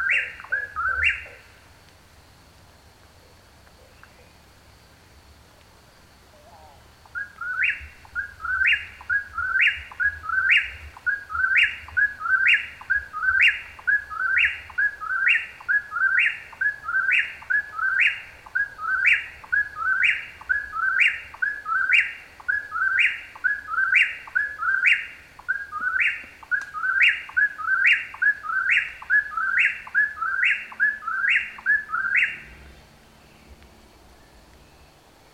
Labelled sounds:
Eastern Whip-poor-will (Antrostomus vociferus)